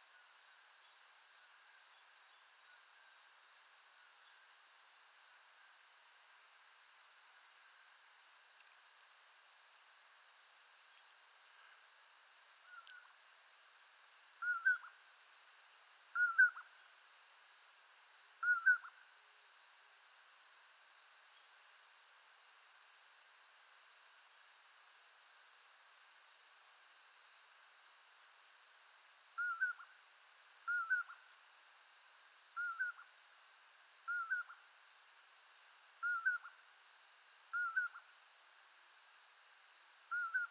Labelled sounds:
Common Poorwill (Phalaenoptilus nuttallii)
- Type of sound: song